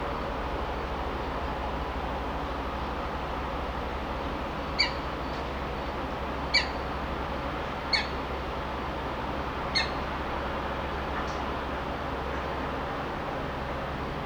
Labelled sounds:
Eurasian Coot (Fulica atra)
- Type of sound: flight call, nocturnal flight call
- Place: Paphos, Paphos, Cyprus
- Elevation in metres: 0
- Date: 2024-04-04 22:00